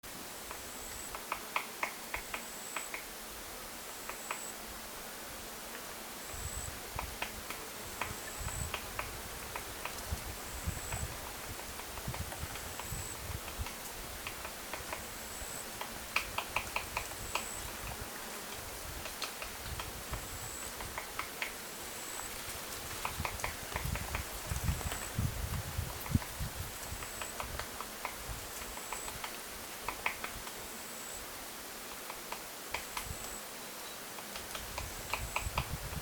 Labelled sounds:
White-backed Woodpecker (Dendrocopos leucotos)
- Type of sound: knocks
- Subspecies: lilfordi
- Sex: female
- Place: Abchasia, Pizunda, Georgia
- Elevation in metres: 80
- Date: 2014-08-20 16:00